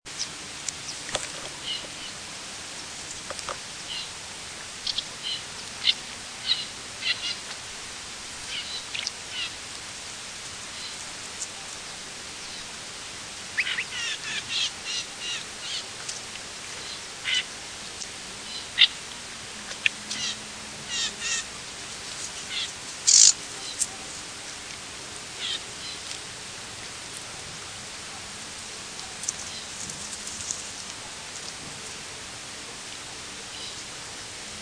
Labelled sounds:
Great Reed Warbler (Acrocephalus arundinaceus)
- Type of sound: calls between young birds and an adult
- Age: adult
- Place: Stasiopole, mazowieckie, Poland
- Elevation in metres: 250
- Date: 2009-08-14 19:00